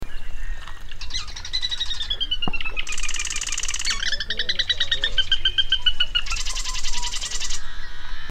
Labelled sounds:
Sora (Porzana carolina)
- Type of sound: song
- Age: adult
- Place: Lower Latham Reservoir, Weld Co., Colorado, United States
- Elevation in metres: 1400
- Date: 2018-06-05 19:06